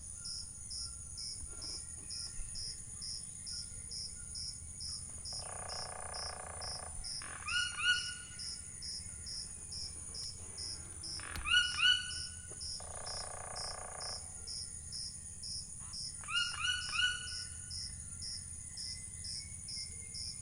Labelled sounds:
Rufous-headed Woodpecker (Celeus spectabilis)
- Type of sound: song